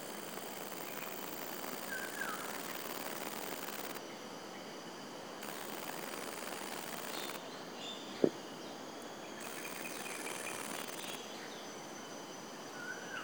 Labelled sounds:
Conocephalus melaenus
- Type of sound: calling song